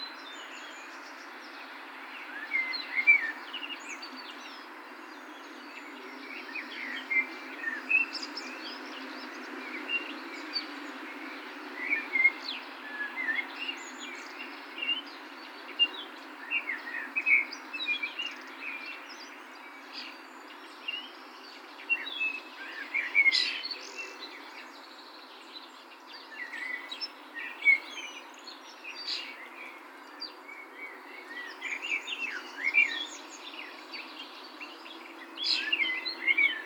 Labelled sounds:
Common Blackbird (Turdus merula)